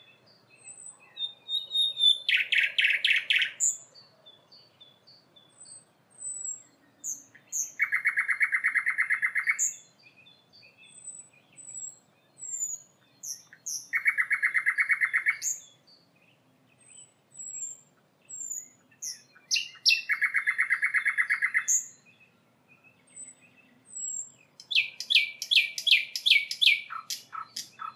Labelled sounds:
Thrush Nightingale (Luscinia luscinia)
- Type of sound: song